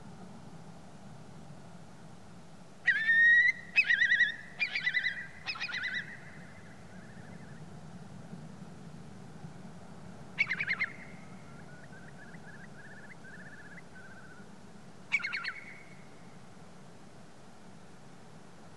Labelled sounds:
Eurasian Curlew (Numenius arquata)
- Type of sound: call, song
- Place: Derrynafinnia, County Cork, Ireland
- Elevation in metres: 0
- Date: 2022-09-17 04:30